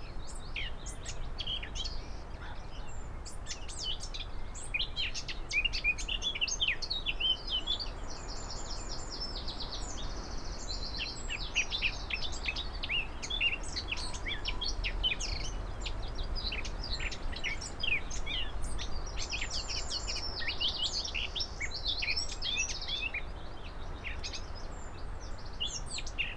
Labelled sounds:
Eurasian Blackcap (Sylvia atricapilla)
- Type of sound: song